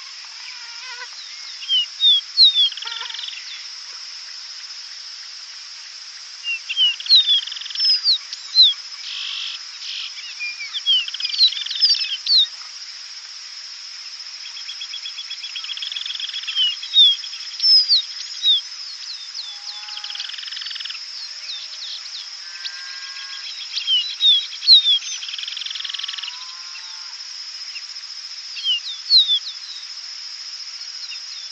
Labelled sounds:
Rufous-rumped Seedeater (Sporophila hypochroma)
- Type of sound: song